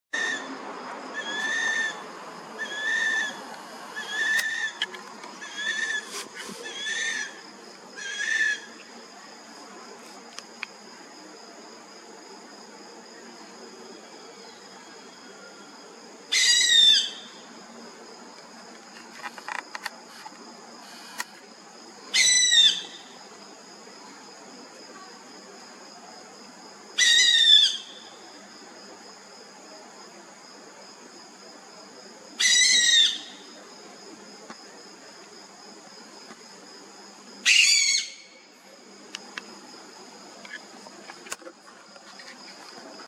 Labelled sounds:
Eastern Barn Owl (Tyto javanica)
- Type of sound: nocturnal flight call
- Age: adult
- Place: Jaipur, Jaipur, Rajasthan, India
- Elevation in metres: 15
- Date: 2020-05-31 06:30
- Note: Barn Owl Family .. Residing in our apartments top floor building for decades